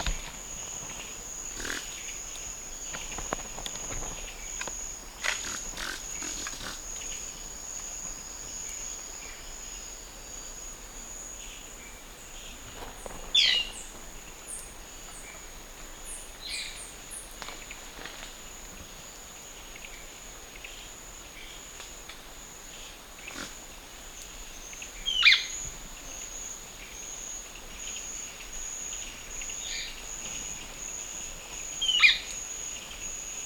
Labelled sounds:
White-bearded Manakin (Manacus manacus)
- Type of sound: call, wing fluttering
- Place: Baures (near El Cafetal), Itenez, Beni Department, Bolivia
- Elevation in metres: 180
- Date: 2021-05-09 16:19